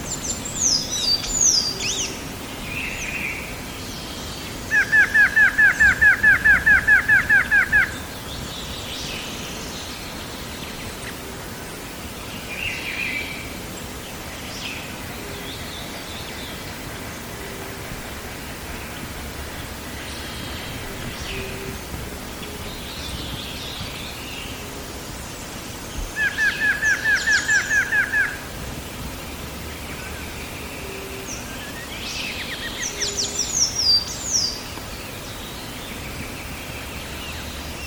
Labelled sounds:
Variable Antshrike (Thamnophilus caerulescens)
- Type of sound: song